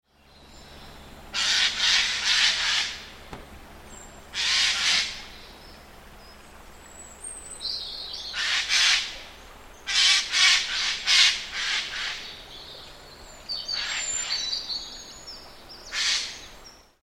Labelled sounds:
Eurasian Jay (Garrulus glandarius)
- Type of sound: call
- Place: Sisalde, Ames, A Coruña, Galicia, Spain
- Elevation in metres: 30
- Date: 2021-09-28 11:00